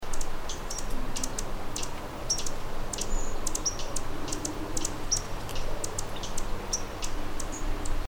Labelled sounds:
Anna's Hummingbird (Calypte anna)
- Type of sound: call
- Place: Uplands Park, Oak Bay, Vancouver Island, BC, Canada
- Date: 2012-09-13 08:15